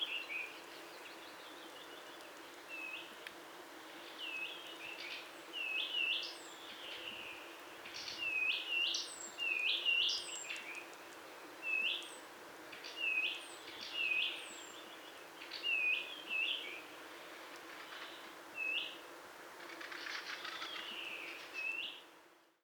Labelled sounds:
Icterine Warbler (Hippolais icterina)
- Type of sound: song